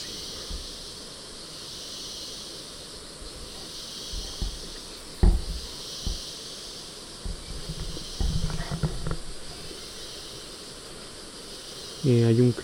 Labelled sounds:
Long-billed Hermit (Phaethornis longirostris)
- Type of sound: song